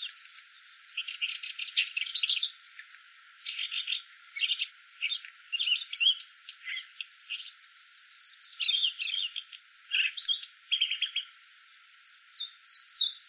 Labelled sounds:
Common Redstart (Phoenicurus phoenicurus)